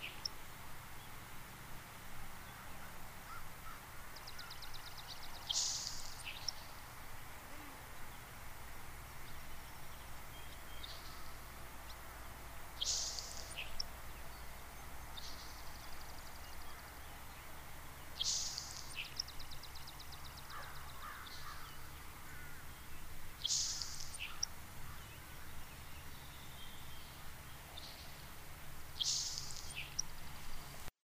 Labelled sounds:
Nelson's Sparrow (Ammospiza nelsoni)
- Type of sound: song